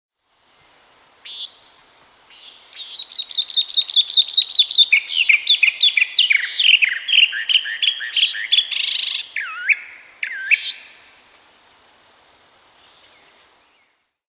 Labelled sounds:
Northern Mockingbird (Mimus polyglottos)
- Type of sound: song
- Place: Research Road, Everglades National Park, Florida, United States
- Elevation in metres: 0
- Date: 2014-07-05 08:18
- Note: brief song after sunset